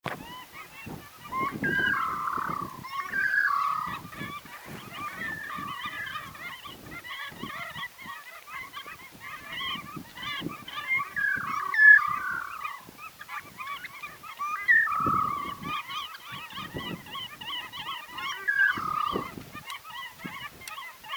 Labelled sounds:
Hooded Grebe (Podiceps gallardoi)
- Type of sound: call, song
- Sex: female, male
- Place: Laguna BAX37, Santa Cruz, Argentina
- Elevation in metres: 1400
- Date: 2018-01-20 22:00
- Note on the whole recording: These are the typical array of sounds attendant to the construction of a nest colony, with most birds swimming around and gathering plant matter to build platforms, some minor skirmishes related to competition for resources and other birds swimming around issuing 'songs' in attempts to initiate mating. Incipient colony was about 50ft away and there were approximately 40 birds present. A full courtship display can be heard in the background, beginning at ~0:35 and ending at ~0:50